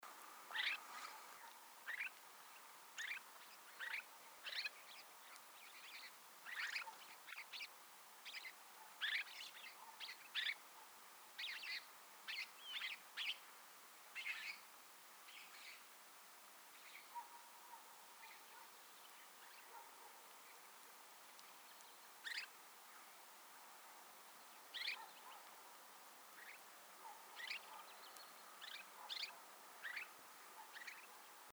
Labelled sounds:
African Crimson-winged Finch (Rhodopechys alienus)
- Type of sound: call
- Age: adult
- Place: Oukaimeden, Al Haouz, Marrakech-Safi, Morocco
- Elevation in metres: 2600
- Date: 2022-12-13 08:56